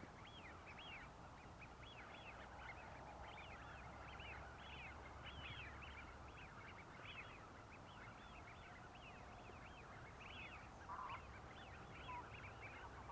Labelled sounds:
Eurasian Wigeon (Mareca penelope)
- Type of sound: call